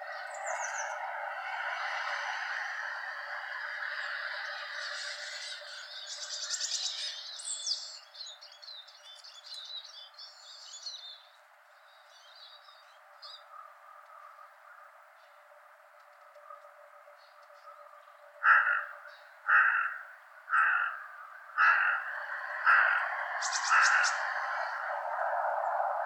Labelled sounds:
Carrion Crow (Corvus corone)
- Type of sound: call